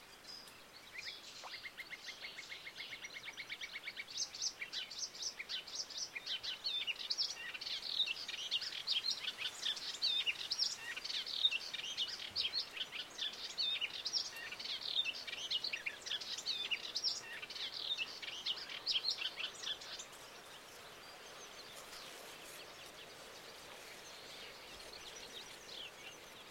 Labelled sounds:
Melodious Warbler (Hippolais polyglotta)
- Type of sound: song
- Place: Réserve naturelle des Marais du Vigueiras, Camargue, France
- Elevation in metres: 0
- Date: 2017-06-02 13:30